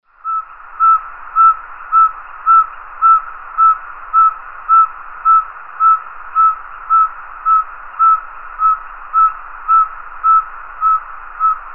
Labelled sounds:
Yungas Pygmy Owl (Glaucidium bolivianum)
- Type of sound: song
- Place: PN Calilegua, Ledesma, Jujuy, Argentina
- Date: 2007-04-04